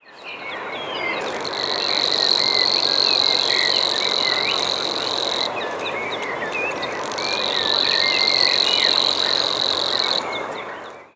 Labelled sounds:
Savi's Warbler (Locustella luscinioides)
- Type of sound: song
- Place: Vartiokylänlahti, Helsinki, Uusimaa, Finland
- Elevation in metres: 0
- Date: 2023-04-25 21:04
- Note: Same bird as XC796057